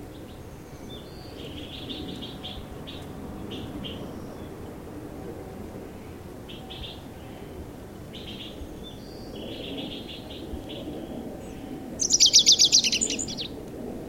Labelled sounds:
Rufous-crowned Sparrow (Aimophila ruficeps)
- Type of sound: song